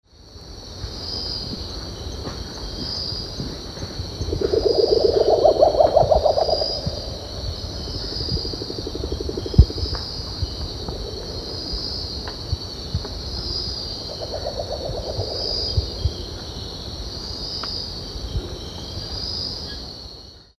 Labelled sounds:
Band-bellied Owl (Pulsatrix melanota)
- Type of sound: duet
- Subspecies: melanota
- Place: Morona-Santiago: e-slope Cord. de Cutucú: Uuntsuants, Ecuador
- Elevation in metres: 880
- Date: 2002-01-26 5:40